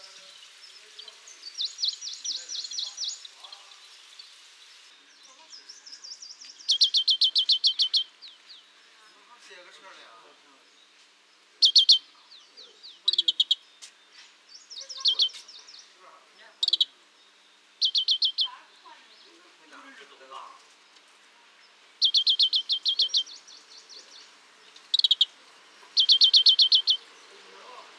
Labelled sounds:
Grey-capped Greenfinch (Chloris sinica)